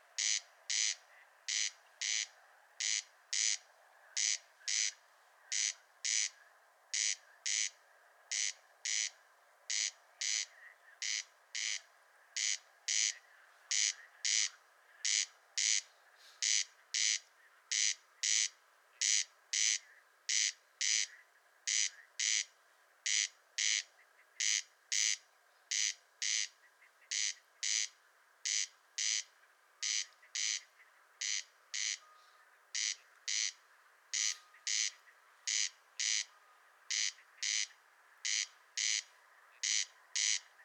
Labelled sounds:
Corn Crake (Crex crex)
- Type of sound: song